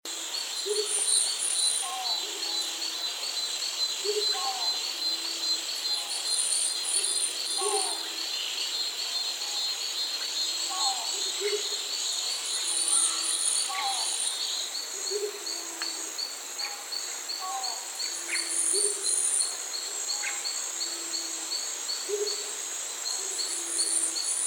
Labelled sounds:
Rufous Motmot (Baryphthengus martii)
- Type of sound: song
- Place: Hotel El Puente, Villa Tunari, Cochabamba, Bolivia
- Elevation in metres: 340
- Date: 2001-09-12 18:00
- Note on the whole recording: Natural song from a bird (confirmed by sight after recording) in secondary upper tropical forest with fairly small-trunked tree with heavy Cecropia component